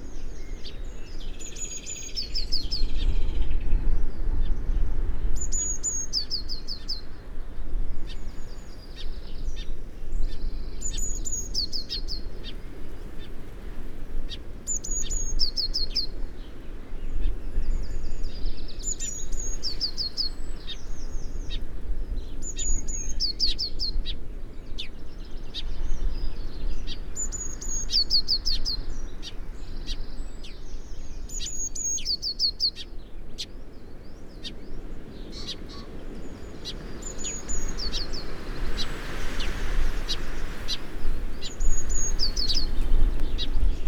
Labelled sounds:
Eurasian Blue Tit (Cyanistes caeruleus)